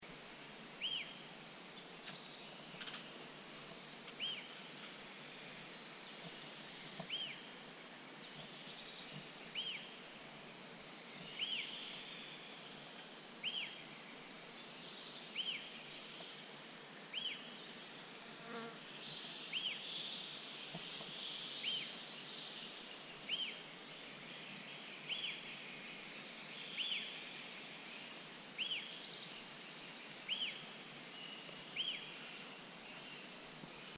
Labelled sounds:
Chilean Elaenia (Elaenia chilensis)
- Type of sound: call
- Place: Santa Cruz Cabrália, Bahia, Brazil
- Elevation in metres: 130
- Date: 2013-05-08 06:30
- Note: FNJV 30086 - Casa da Floresta